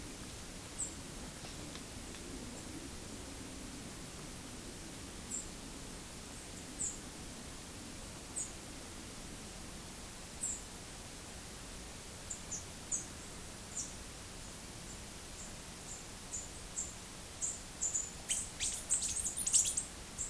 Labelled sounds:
Lacrimose Mountain Tanager (Anisognathus lacrymosus)
- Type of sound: call, song
- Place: Sonsón, Antioquia, Vereda San Francisco, Cerro de las Palomas, Páramo de Sonsón, Colombia
- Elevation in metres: 3000
- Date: 2010-01-04 09:40
- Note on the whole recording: Ref: Tape OHM065A 2200. Group (three birds) foraging in middle strata inside the forest. Natural vocalization. Distance to mic: 20m. Natural vocalization